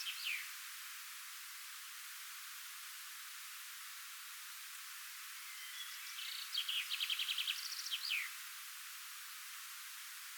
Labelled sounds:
Common Chaffinch (Fringilla coelebs)
- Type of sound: song